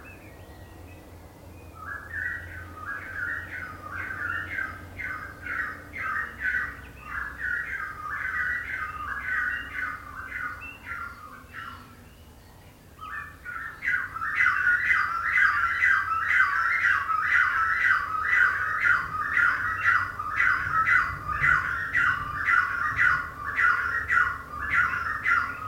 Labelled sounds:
Chestnut Wood Quail (Odontophorus hyperythrus)
- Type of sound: song